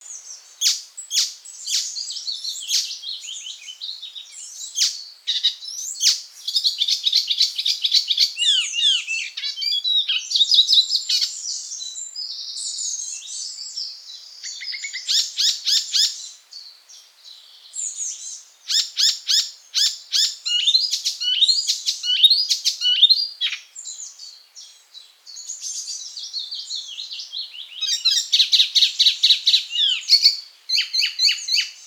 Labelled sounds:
Icterine Warbler (Hippolais icterina)
- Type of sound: imitation, song
- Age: adult
- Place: Greune Stee, Borkum. Leer, Lower Saxony, Germany
- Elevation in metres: 0
- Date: 2011-06-25 06:59
- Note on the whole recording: Second of 3 Icterine Warbler which are singing with great intensity and persistence in the Greune Stee along the path, each about 40 m away from the other. Second one, 25.06., recording 2. Imitation of Barn Swallow song: 00:06